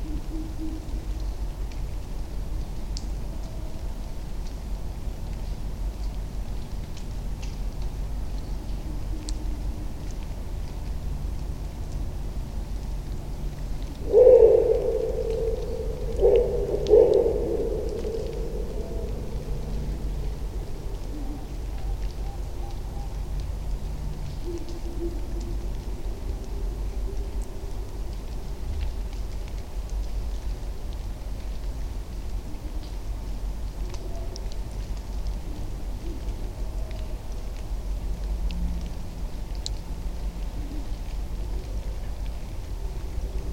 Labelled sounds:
Ural Owl (Strix uralensis)
- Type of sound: song